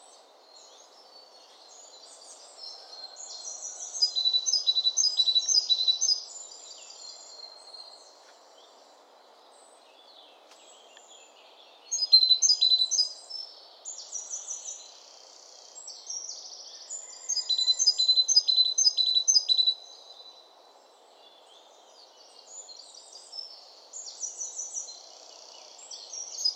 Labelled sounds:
Great Tit (Parus major)